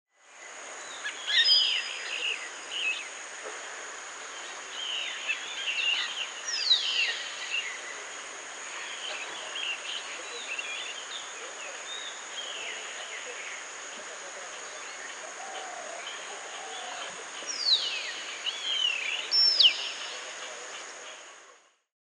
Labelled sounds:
Southern Hill Myna (Gracula indica)
- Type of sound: call
- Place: Kudawa area, Sri Lanka
- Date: 2016-03-31 16:00